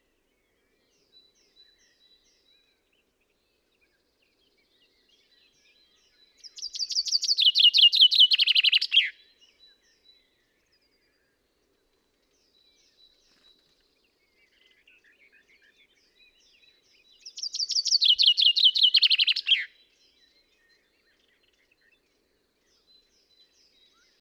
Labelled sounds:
Common Chaffinch (Fringilla coelebs)
- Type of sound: song